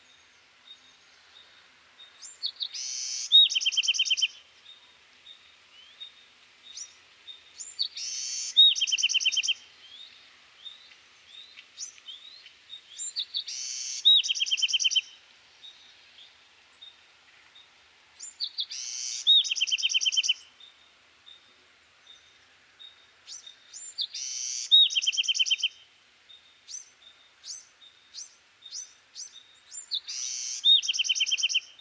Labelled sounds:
Bewick's Wren (Thryomanes bewickii)